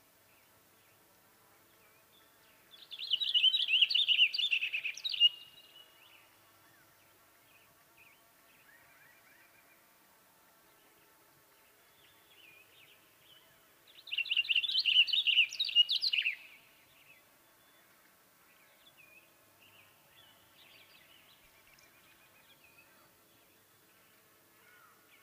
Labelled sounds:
Cassin's Finch (Haemorhous cassinii)
- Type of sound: song